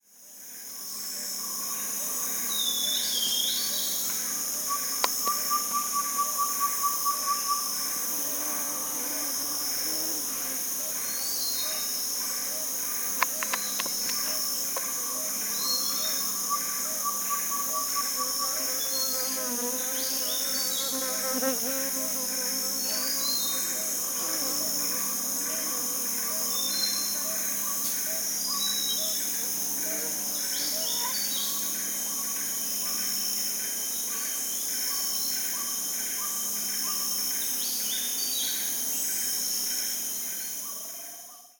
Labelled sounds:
Grey-chested Jungle Flycatcher (Cyornis umbratilis)
- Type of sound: call
- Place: Seribu Riam, Murung Raya, Central Kalimantan, Indonesia
- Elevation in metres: 850
- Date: 2014-04-16 16:00